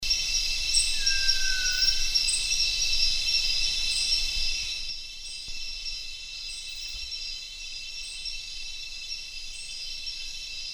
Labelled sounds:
Blyth's Frogmouth (Batrachostomus affinis)
- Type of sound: call
- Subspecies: affinis
- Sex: male
- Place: Ulu Mudah, Kedah (nr Earth Lodge), Malaysia
- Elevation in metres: 125
- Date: 2011-11-13 04:50
- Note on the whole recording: not seen. Calling in the clearing at the Eco Lodge